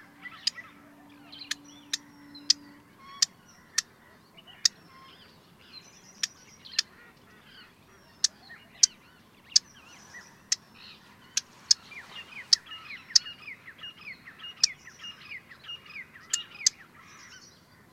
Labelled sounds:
Moustached Warbler (Acrocephalus melanopogon)
- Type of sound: call